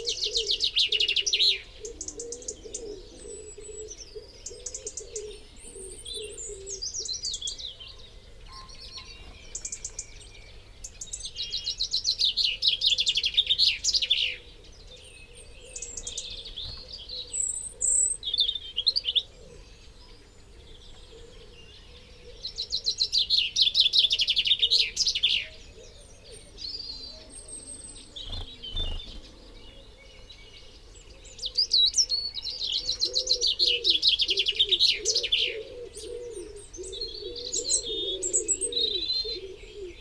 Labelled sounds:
Common Chaffinch (Fringilla coelebs)
- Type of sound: song